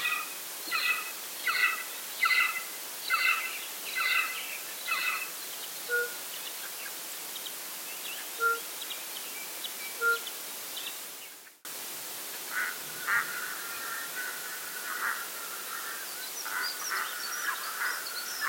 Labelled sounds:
Golden Eagle (Aquila chrysaetos)